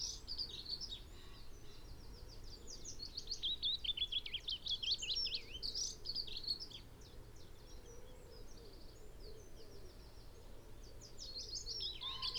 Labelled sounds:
Dunnock (Prunella modularis)
- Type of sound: song
- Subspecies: occidentalis
- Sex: male
- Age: adult
- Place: Ryedale District, (near West Lutton), North Yorkshire, England, United Kingdom
- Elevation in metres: 100
- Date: 2022-04-13 08:13